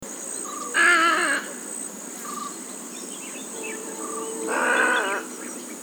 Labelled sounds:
Little Egret (Egretta garzetta)
- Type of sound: call, song
- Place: Calvim, Aldona, Bardez, Goa, India
- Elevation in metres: 0
- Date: 2014-02-04 18:13